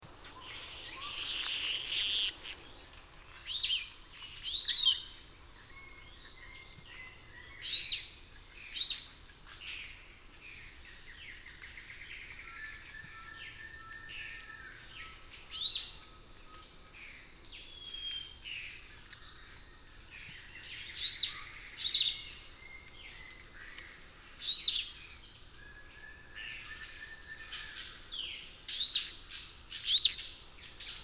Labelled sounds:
Zimmer's Flatbill (Tolmomyias assimilis)
- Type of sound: call
- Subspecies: obscuriceps
- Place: Yasuní Research Station, Parque Nacional Yasuní, Orellana, Ecuador
- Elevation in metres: 250
- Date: 2011-01-06 09:30
- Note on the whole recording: weird harsh agitated calls from one flying bird chasing another, then calls from the bird that was chasing the other, given while perched